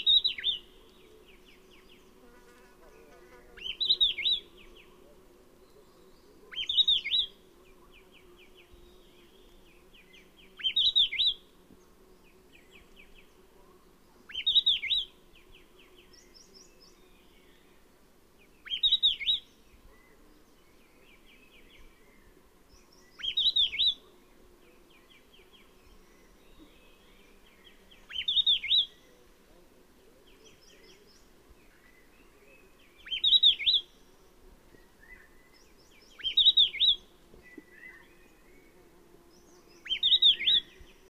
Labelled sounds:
Naga Wren-Babbler (Spelaeornis chocolatinus)
- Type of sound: song